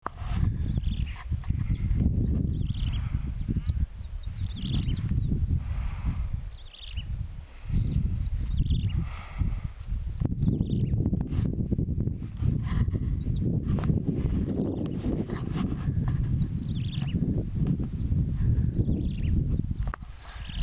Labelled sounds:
Levaillant's Cisticola (Cisticola tinniens)
- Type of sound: call
- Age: adult
- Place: Florisbad Quaternary Research station, vlei area, Soutpan, Free State, South Africa
- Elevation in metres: 1300
- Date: 2021-10-14 13:30